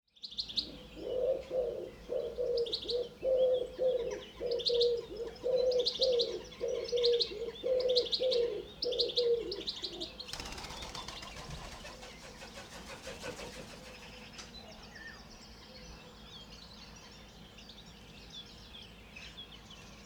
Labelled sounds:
Common Wood Pigeon (Columba palumbus)
- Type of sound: song
- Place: Cordes-sur-Ciel, Tarn, Occitanie, France
- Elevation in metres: 280
- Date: 2022-07-09 06:30
- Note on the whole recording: High-pass filtered. ls-5 + stereo esm aom5024